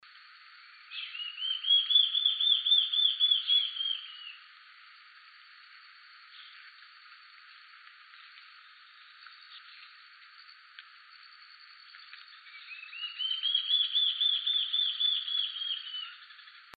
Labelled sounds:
Large-tailed Antshrike (Mackenziaena leachii)
- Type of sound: song
- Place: Itabirito, Minas Gerais State, Brazil
- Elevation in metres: 890
- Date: 2010-03-09 07:59